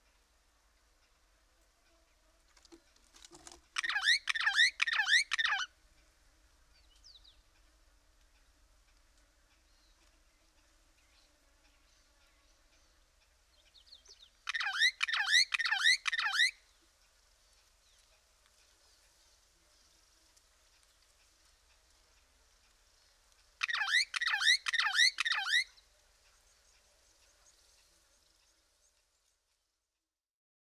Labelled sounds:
Burchell's Starling (Lamprotornis australis)
- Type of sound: song